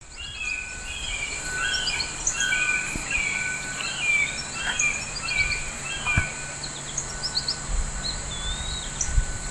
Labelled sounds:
Red-shouldered Hawk (Buteo lineatus)
- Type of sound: call
- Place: Green Township (near Cincinnati), Hamilton County, Ohio, United States
- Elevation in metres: 260
- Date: 2021-09-07 11:00
- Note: One of three birds. Only one calling at a time in recording. One silently flying overhead. (I marked bird seen:no because the one that was calling remained hidden in the leaves. The one seen was not the one calling. Noise reduction but no high-pass filter